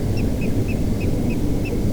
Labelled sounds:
Water Rail (Rallus aquaticus)
- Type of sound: nocturnal flight call
- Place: Mios, Gironde, Nouvelle-Aquitaine, France
- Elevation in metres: 20
- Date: 2021-05-26 00:30
- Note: Thanks for your answers